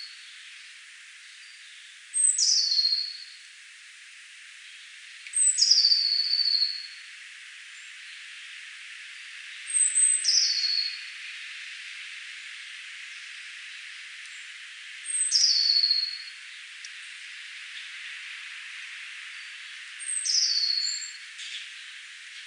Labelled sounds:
Eurasian Blue Tit (Cyanistes caeruleus)
- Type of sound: song